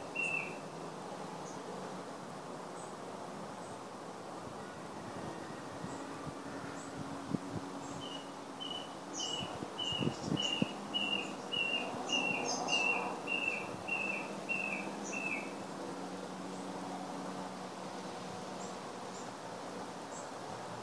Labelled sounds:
Brush Cuckoo (Cacomantis variolosus)
- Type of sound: call